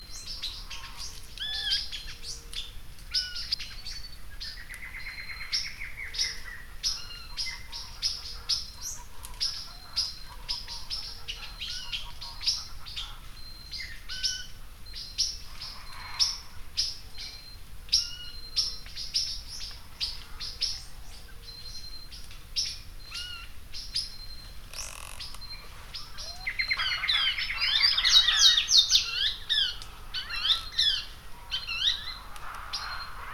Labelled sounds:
White-lored Spinetail (Synallaxis albilora)
- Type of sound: ID certainty 100%. (Archiv. tape 378 side A track 21 seq. A)